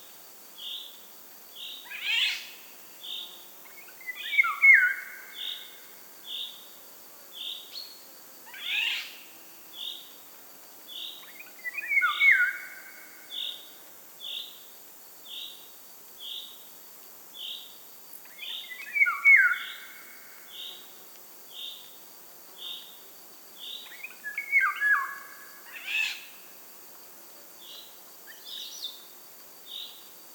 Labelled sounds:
Eurasian Golden Oriole (Oriolus oriolus)